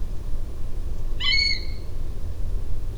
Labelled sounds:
Little Grebe (Tachybaptus ruficollis)
- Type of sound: flight call, nocturnal flight call
- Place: Feuguerolles-Bully (Feuguerolles bourg), Calvados, Normandie, France
- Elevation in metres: 60
- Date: 2023-07-09 01:54